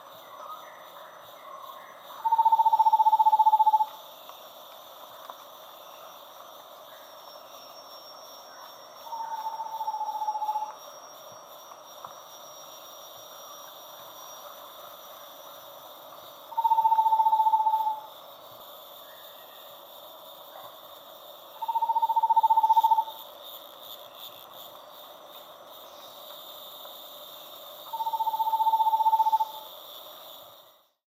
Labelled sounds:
Chestnut-winged Babbler (Cyanoderma erythropterum)
- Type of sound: song